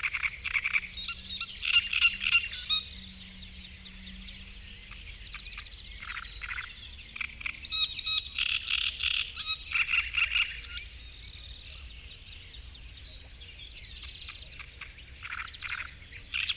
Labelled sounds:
Marsh Frog (Pelophylax ridibundus)
- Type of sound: advertisement call